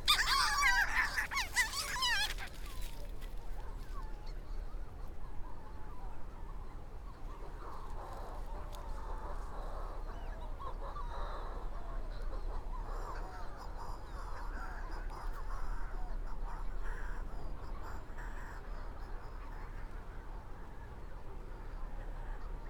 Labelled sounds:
Manx Shearwater (Puffinus puffinus)
- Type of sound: call